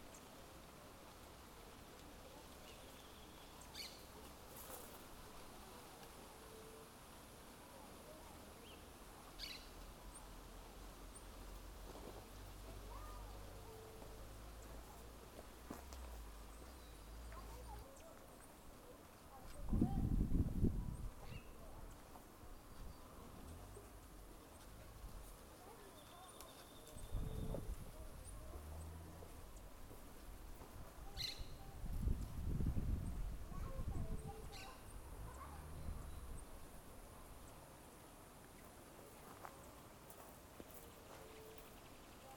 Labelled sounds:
Orange-chinned Parakeet (Brotogeris jugularis)
- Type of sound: call